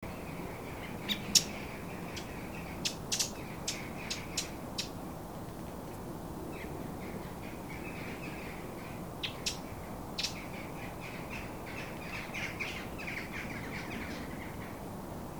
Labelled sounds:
Redwing (Turdus iliacus)
- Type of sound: call
- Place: Send, Surrey, England, United Kingdom
- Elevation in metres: 25
- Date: 2006-01-06 16:30
- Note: Recorded as birds were going to roost